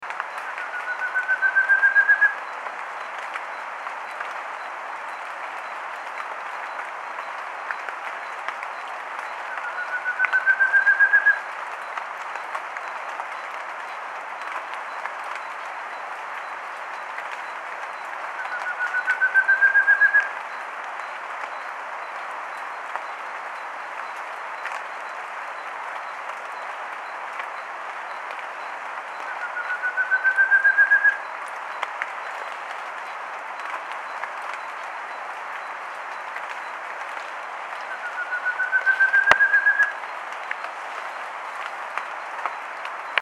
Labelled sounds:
Thicket Antpitta (Hylopezus dives)
- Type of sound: song
- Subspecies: dives
- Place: Rd to Observatory Lodge, Arenal NP, Provincia de Alajuela, Costa Rica
- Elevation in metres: 550
- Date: 2016-11-28 06:33